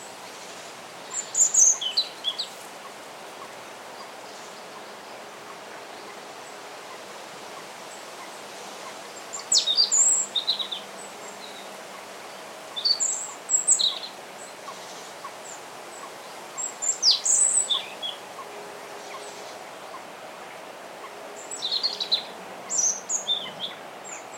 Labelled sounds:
European Robin (Erithacus rubecula)
- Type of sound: subsong
- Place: Hensies, Hainaut, Wallonie, Belgium
- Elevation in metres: 20
- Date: 2020-09-23 12:00
- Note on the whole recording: Song from a juv? Windy conditions. ME66 + Mixpre 3, +10dB, HP Filter 1000Hz, -6dB